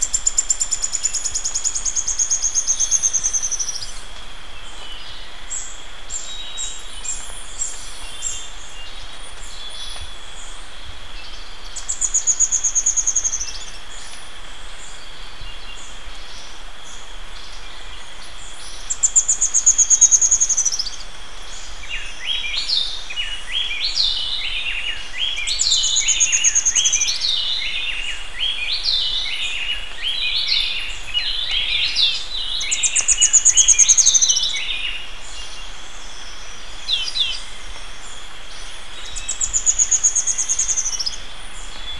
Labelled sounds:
Red-faced Spinetail (Cranioleuca erythrops)